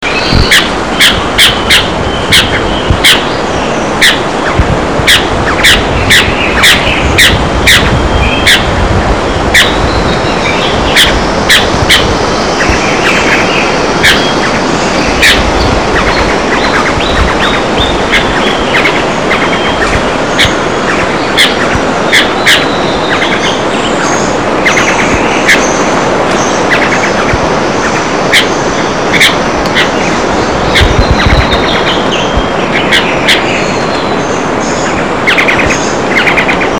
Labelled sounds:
Rufous-backed Antvireo (Dysithamnus xanthopterus)
- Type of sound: Call
- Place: Serra dos Órgãos National Park - RJ, Brazil
- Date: 2007-11-03 9:18